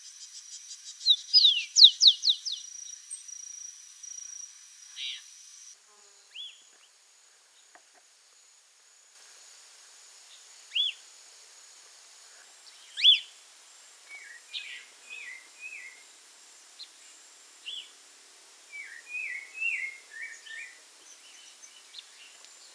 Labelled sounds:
Lesser Elaenia (Elaenia chiriquensis)